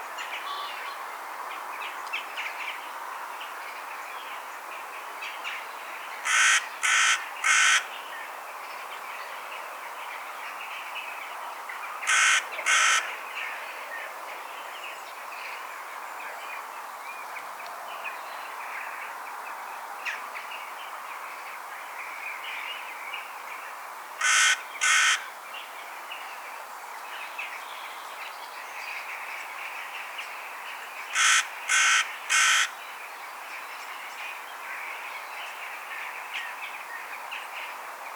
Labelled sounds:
Carrion Crow (Corvus corone)
- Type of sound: call